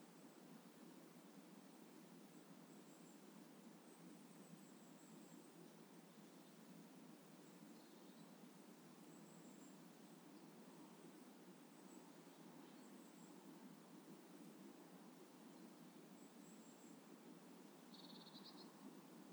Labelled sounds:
Goldcrest (Regulus regulus)
- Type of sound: call